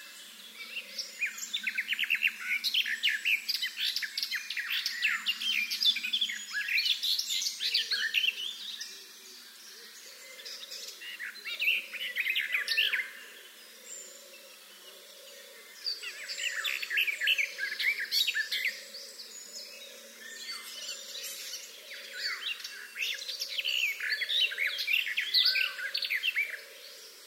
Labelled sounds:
Garden Warbler (Sylvia borin)
- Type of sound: song